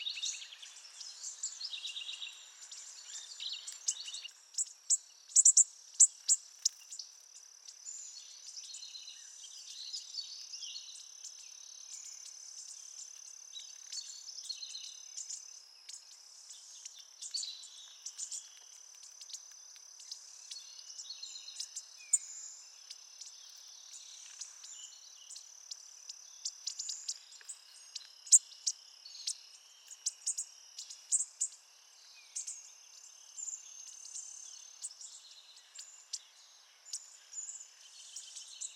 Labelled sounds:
American Bushtit (Psaltriparus minimus)
- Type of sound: call